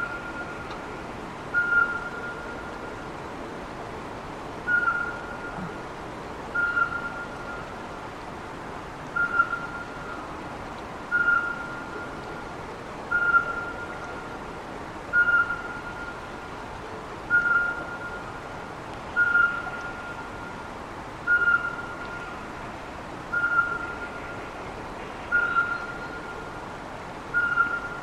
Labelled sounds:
Eurasian Pygmy Owl (Glaucidium passerinum)
- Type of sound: song